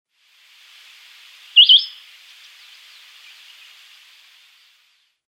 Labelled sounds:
Chilean Tinamou (Nothoprocta perdicaria)
- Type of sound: song
- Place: Parque Mahuida, La Reina, Santiago, Chile
- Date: 2006-09-24